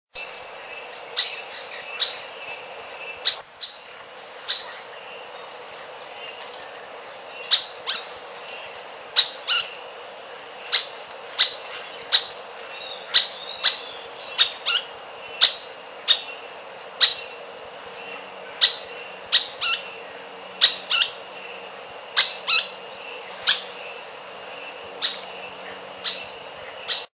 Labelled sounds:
White-eyed Foliage-gleaner (Automolus leucophthalmus)
- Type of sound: call
- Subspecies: sulphurascens
- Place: Sendero Macuco, Parque Nacional Iguazú, Misiones, Argentina
- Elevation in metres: 190